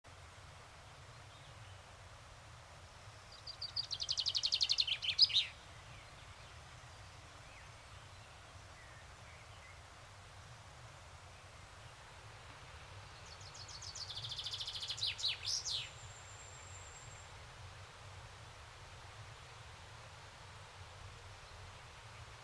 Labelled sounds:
Common Chaffinch (Fringilla coelebs)
- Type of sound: song
- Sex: male
- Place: galaroza, huelva, andalucía, Spain
- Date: 2017-05-03
- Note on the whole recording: El hábitat es bosque serrano de clima suave, algo poco común en estas latitudes, con roble melojo y quejigo además de plantaciones de castaño. El sotobosque es de helechos además de toda una rica comunidad de matorral mediterráneo